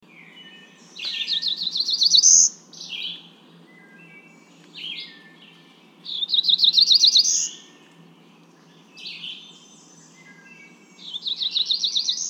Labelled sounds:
Cerulean Warbler (Setophaga cerulea)
- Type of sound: song
- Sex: male
- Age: adult
- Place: Skinner State Park (near Hadley), Hampshire County, Massachusetts, United States
- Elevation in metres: 280
- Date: 2019-05-31 08:30
- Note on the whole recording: Singing male Cerulean Warbler at the bottom of the hair-pin turns just below the parking area